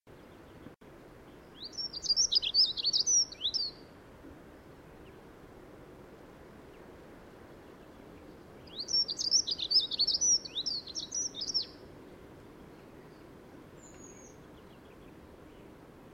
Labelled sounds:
Dunnock (Prunella modularis)
- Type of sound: song
- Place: Žulová, Rychleby Mts., Northern Moravia, Czech Republic
- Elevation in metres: 800
- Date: 2010-04-10 09:50